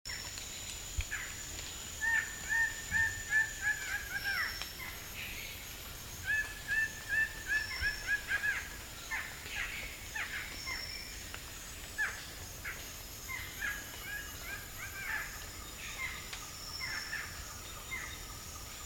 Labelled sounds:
Mouse-colored Antshrike (Thamnophilus murinus)